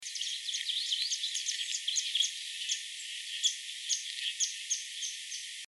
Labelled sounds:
Pechora Pipit (Anthus gustavi)
- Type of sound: flight call
- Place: Prison Trees, Nanpu, Tangshan, Hebei Province, China
- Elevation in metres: 0
- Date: 2018-05-13 09:00